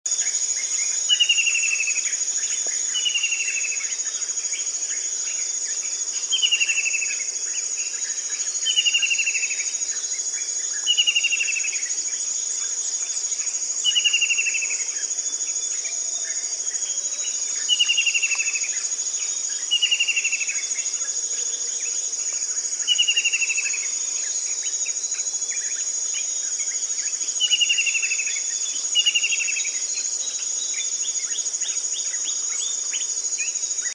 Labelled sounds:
White-throated Kingfisher (Halcyon smyrnensis)
- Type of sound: song
- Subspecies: perpulchra
- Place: Siberut Utara, Kabupaten Kepulauan Mentawai, Sumatera Barat, Indonesia
- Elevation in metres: 30
- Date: 2018-07-02 06:30